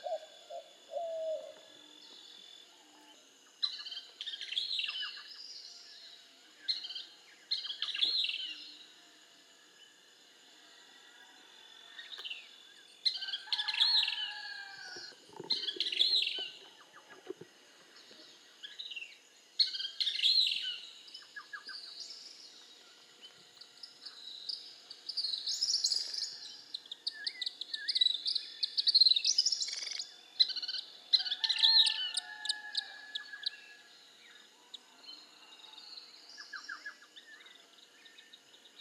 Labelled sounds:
Elf Owl (Micrathene whitneyi)
- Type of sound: call